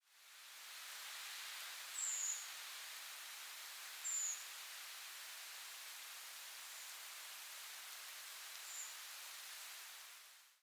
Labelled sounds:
Redwing (Turdus iliacus)
- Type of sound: flight call, nocturnal flight call
- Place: Genova, Città Metropolitana di Genova, Liguria, Italy
- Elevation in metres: 440
- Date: 2020-12-08 07:47